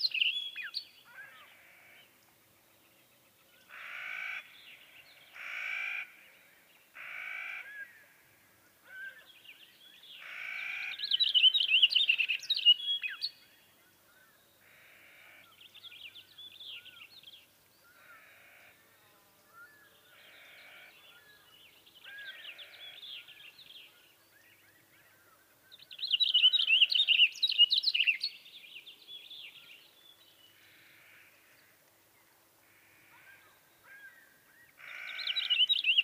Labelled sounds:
Cassin's Finch (Haemorhous cassinii)
- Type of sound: song